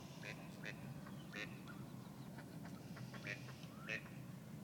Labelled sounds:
Gadwall (Mareca strepera)
- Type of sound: flight call
- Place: Orp-Jauche, Brabant Wallon, Wallonie, Belgium
- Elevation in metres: 100
- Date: 2021-09-22 01:49